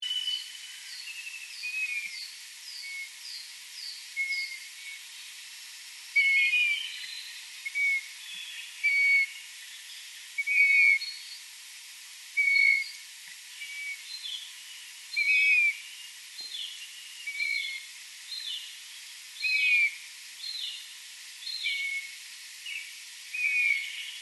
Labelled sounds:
Long-eared Owl (Asio otus)
- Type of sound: begging call
- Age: juvenile
- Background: svartvit flugsnappare (alarm call)
- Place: Svista, Vallentuna Municipality, Stockholms län, Sweden
- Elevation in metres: 15
- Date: 2020-05-27 22:30
- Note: Filtered from low frequencies and noise